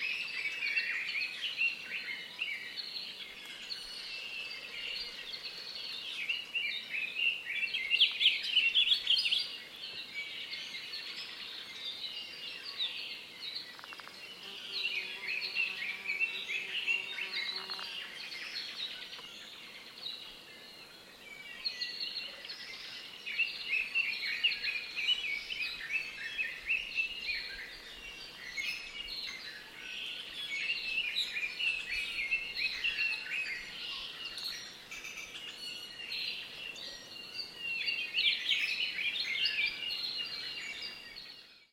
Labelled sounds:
Akiapolaau (Hemignathus wilsoni)
- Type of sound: song